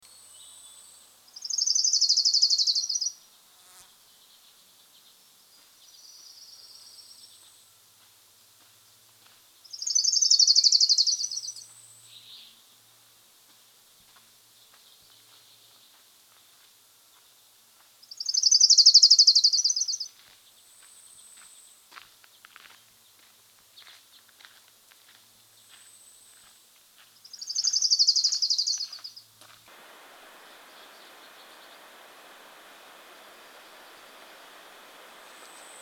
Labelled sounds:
Orange-crowned Warbler (Leiothlypis celata)
- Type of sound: song
- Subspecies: celata
- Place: Denali Viewpoint South (near Trapper Creek), Matanuska-Susitna, Alaska, United States
- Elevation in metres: 200
- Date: 2015-05-30 11:55